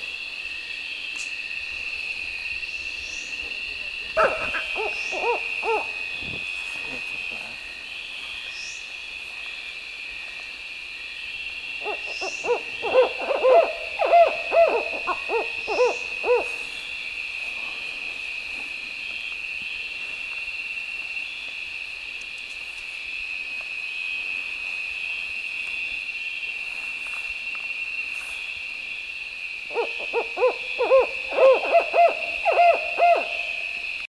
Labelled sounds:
Fulvous Owl (Strix fulvescens)
- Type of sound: call